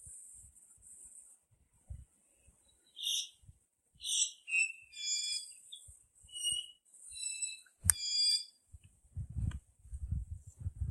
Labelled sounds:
Iiwi (Drepanis coccinea)
- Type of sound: song